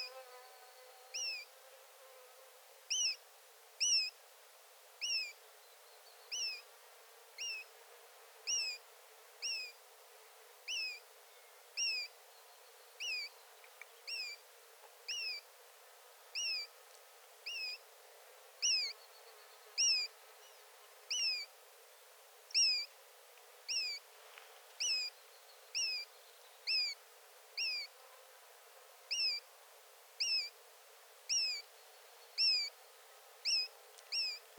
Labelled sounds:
Itatiaia Spinetail (Asthenes moreirae)
- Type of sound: call